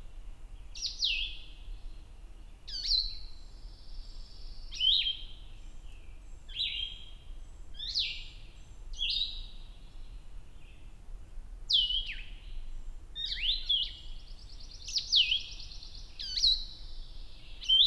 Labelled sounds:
Blue-headed Vireo (Vireo solitarius)
- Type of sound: song